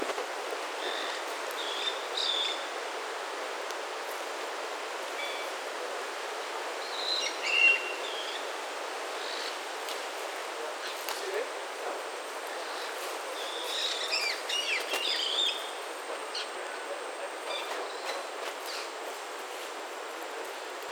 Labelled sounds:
White-bellied Parrot (Pionites leucogaster)
- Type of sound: song
- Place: Tumupasa, Iturralde, Departamento de La Paz, Bolivia
- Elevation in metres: 500
- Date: 2017-11-08 13:30